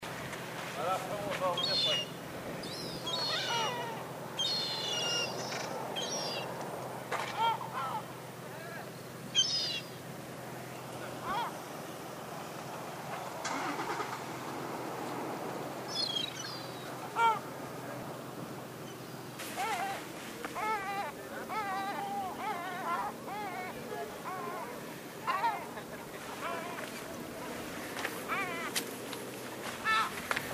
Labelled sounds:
Lesser Black-backed Gull (Larus fuscus)
- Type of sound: call
- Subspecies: heuglini
- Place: Ash Sharqiyah South Governorate, Oman
- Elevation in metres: 0
- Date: 2018-03-25 10:03